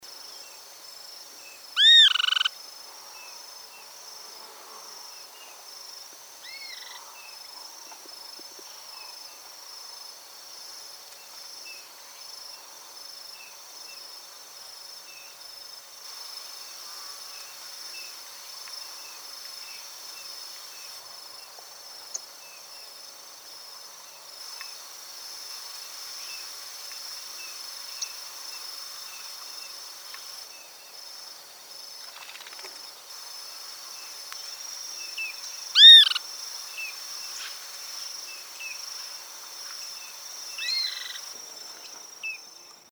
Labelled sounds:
Cliff Flycatcher (Hirundinea ferruginea)
- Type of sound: call
- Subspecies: bellicosa
- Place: Mucugê, Chapada Diamantina, Bahia, Brazil
- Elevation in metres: 1100
- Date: 2002-07-19 16:57
- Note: Campo rupestre. Two birds